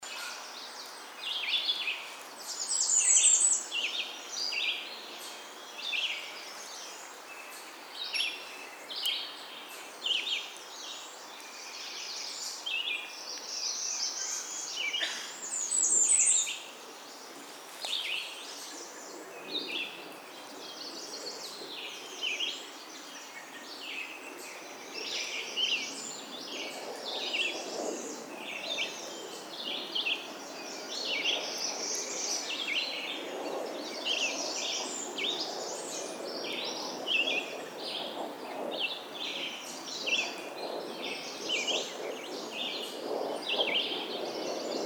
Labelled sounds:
Bay-breasted Warbler (Setophaga castanea)
- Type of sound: song
- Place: Garret Mountain Reservation, Passaic Co., NJ, United States
- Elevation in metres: 100
- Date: 2015-05-15 10:30